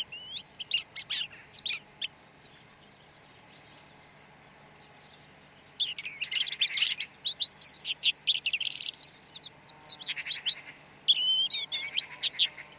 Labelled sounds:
Red-backed Shrike (Lanius collurio)